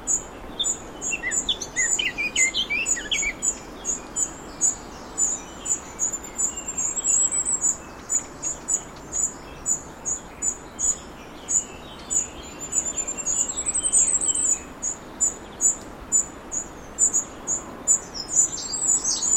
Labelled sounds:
Common Firecrest (Regulus ignicapilla)
- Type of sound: call